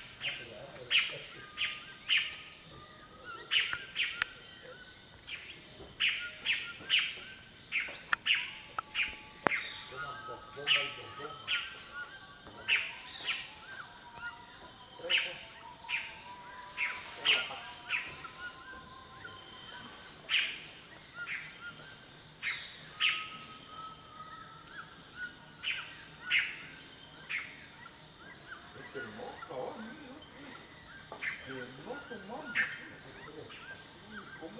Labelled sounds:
Red-rumped Cacique (Cacicus haemorrhous)
- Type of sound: alarm call